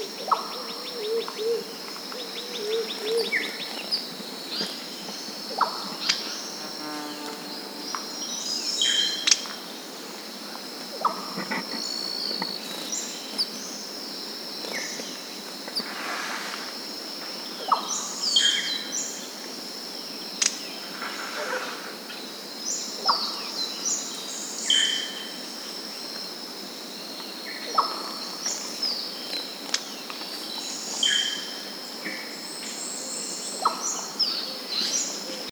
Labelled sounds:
Brown-capped Fantail (Rhipidura diluta)